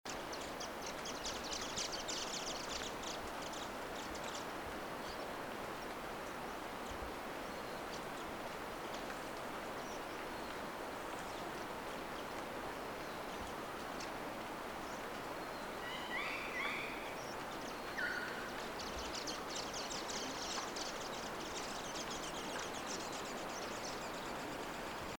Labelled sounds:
Black Sittella (Daphoenositta miranda)
- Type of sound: call
- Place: 'Ambua Lodge', Southern Highlands, Papua New Guinea
- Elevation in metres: 2300
- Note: most calls in flight. Small flock of about six